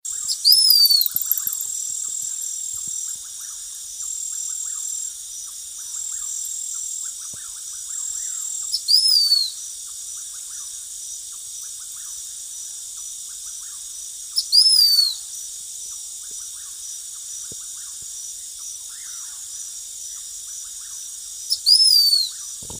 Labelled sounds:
White-tailed Nightjar (Hydropsalis cayennensis)
- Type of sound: song
- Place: Junglaven Lodge, Amazonas, Venezuela
- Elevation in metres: 120
- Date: 2009-03-09